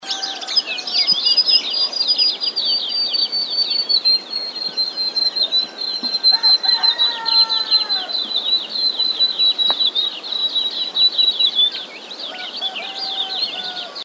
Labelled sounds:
Brown-breasted Gerygone (Gerygone ruficollis)
- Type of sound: song
- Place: Tari Valley, Southern Highlands Province, Papua New Guinea
- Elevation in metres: 1850
- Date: 2007-06-26 06:24